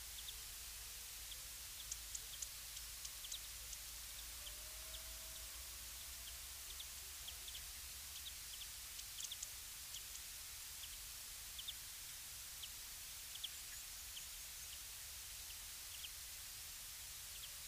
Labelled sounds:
Zitting Cisticola (Cisticola juncidis)